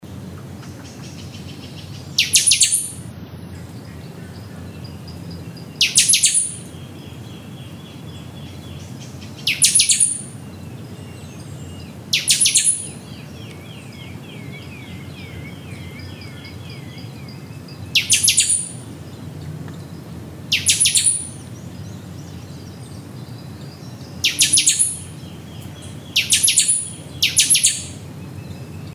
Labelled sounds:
Buffy-fronted Seedeater (Sporophila frontalis)
- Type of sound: song
- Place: Sítio das Neves, Santos, São Paulo State, Brazil
- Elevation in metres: 10
- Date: 2014-09-11 07:00